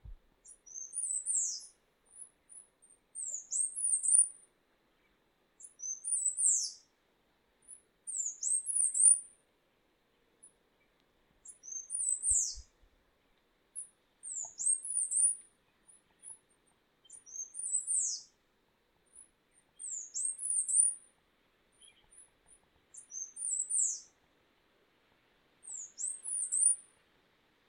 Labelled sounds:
White-browed Brushfinch (Arremon torquatus)
- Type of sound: song
- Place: Florida, Departamento de Santa Cruz, Bolivia
- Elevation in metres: 2100
- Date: 2021-03-09 17:06